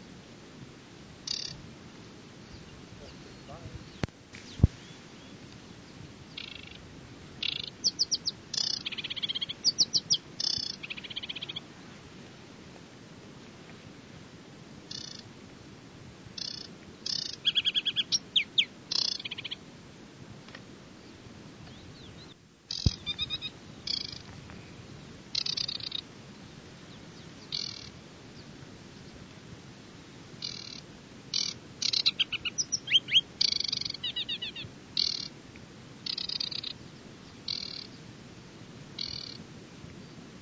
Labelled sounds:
Aquatic Warbler (Acrocephalus paludicola)
- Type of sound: song